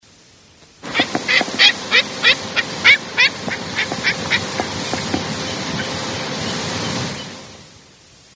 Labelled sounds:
Mountain Caracara (Phalcoboenus megalopterus)
- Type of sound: call
- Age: adult
- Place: Jujuy: Laguna de Pozuelo, Argentina
- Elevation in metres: 3660
- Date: 1984-01-24
- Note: grassy plains